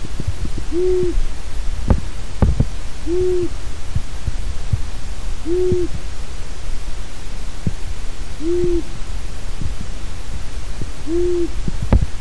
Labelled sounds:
Long-eared Owl (Asio otus)